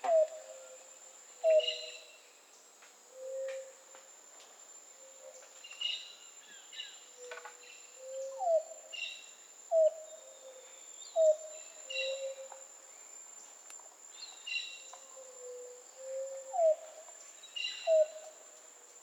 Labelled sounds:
Amazonian Antpitta (Hylopezus berlepschi)
- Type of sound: song